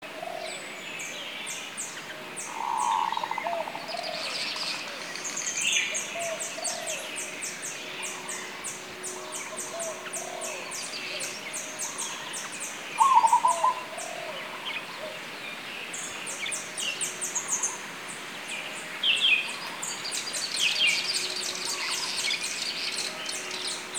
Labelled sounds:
Red Fody (Foudia madagascariensis)
- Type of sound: call, song
- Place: Curepipe, Plaines Wilhems, Mauritius
- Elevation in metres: 600
- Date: 2014-11-18 09:30